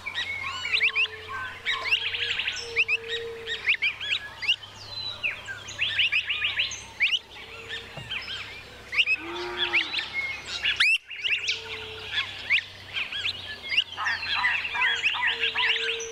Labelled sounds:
Nutting's Flycatcher (Myiarchus nuttingi)